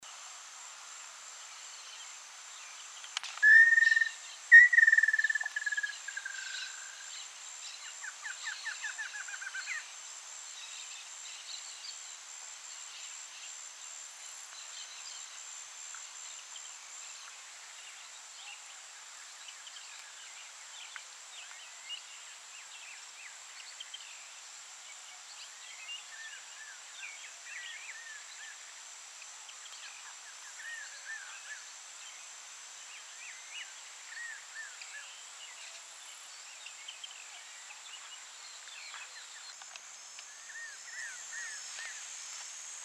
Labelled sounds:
Small-billed Tinamou (Crypturellus parvirostris)
- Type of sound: short version, song
- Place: Rio Pirai - semi-arid foothills of Andes near Sant, Bolivia
- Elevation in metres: 420
- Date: 1992-01-12 16:20